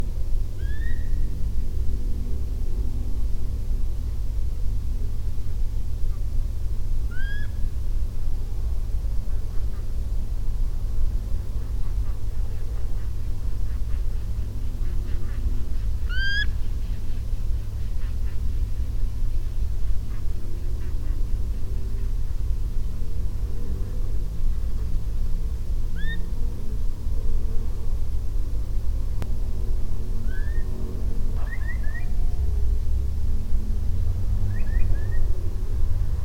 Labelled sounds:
Eurasian Curlew (Numenius arquata)
- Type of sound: flight call
- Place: Copper Lane, Meath, County Meath, Ireland
- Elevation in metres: 90
- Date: 2022-06-27 00:00